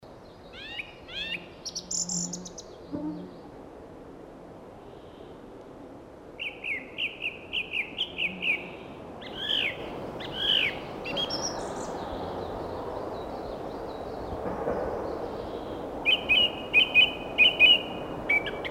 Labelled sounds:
Song Thrush (Turdus philomelos)
- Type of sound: song
- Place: Yakokit, Aldanskiy Ulus, Sakha (Yakutiya) Republits, Russian Federation
- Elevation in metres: 360
- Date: 2015-06-18 09:00